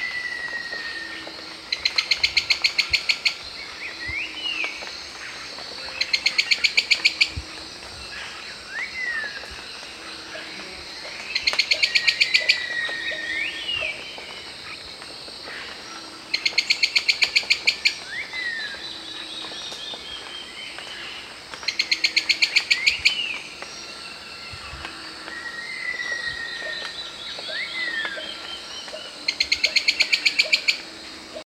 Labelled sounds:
Cinnamon-crested Spadebill (Platyrinchus saturatus)
- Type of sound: call